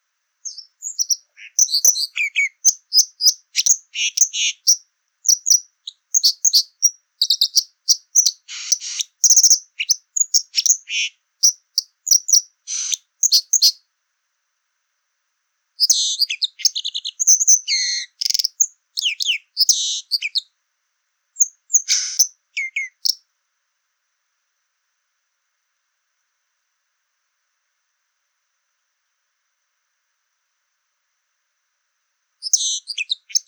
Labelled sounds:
White-throated Dipper (Cinclus cinclus)
- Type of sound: song
- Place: Menétrux-en-Joux, Jura, Bourgogne-Franche-Comté, France
- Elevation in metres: 650
- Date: 2022-01-29 17:00